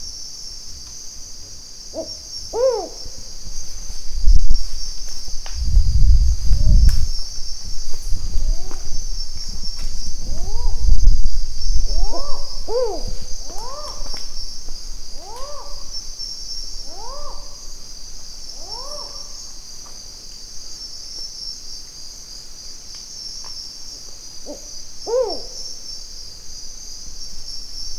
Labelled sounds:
Black-and-white Owl (Strix nigrolineata)
- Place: La Bajada, San Blas, Nayarit, Mexico
- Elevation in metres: 170
- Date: 2021-10-21 05:28